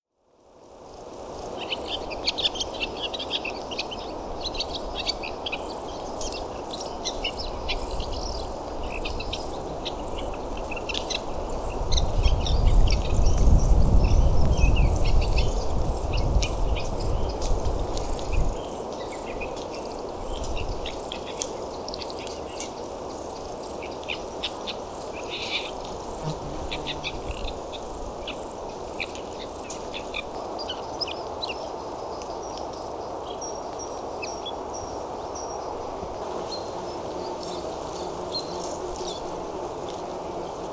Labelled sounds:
Red-backed Shrike (Lanius collurio)
- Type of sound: subsong
- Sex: male
- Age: adult
- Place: Sila National Park (near Longobucco), Provincia di Cosenza, Calabria, Italy
- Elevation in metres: 1200
- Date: 2021-08-02 17:16
- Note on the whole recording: On top of a bush. On the site, also several juv and adult female